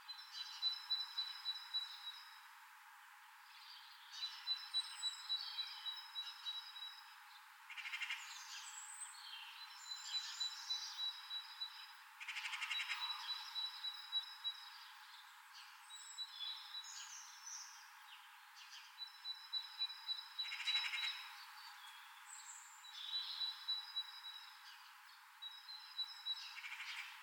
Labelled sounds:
Great Tit (Parus major)
- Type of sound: call